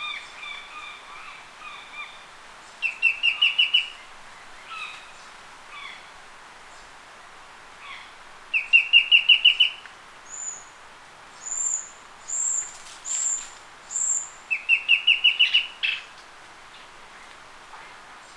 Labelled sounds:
Dusky Antbird (Cercomacroides tyrannina)